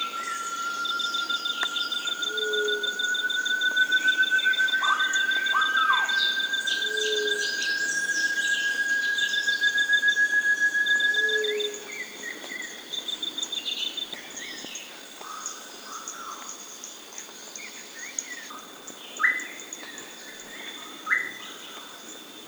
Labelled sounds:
Cryptic Antthrush (Chamaeza meruloides)